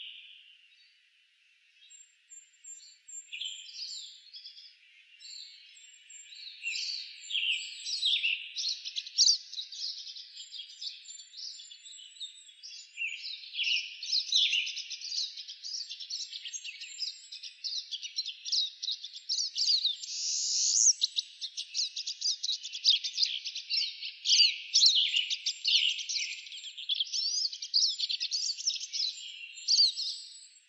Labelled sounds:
Western Tanager (Piranga ludoviciana)
- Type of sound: song